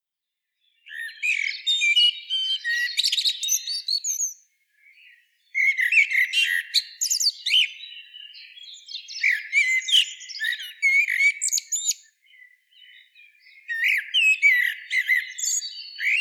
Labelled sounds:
Common Blackbird (Turdus merula)
- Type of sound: song
- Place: Hildegrimstraße, Essen-Werden, Nordrhein-Westfalen, Germany
- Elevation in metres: 120
- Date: 2017-06-18 04:44